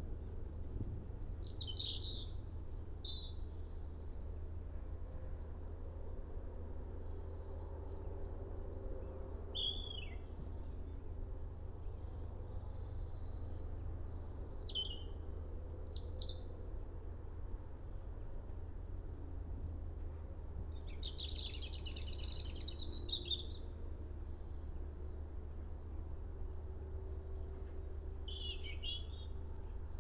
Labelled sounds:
European Robin (Erithacus rubecula)
- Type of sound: song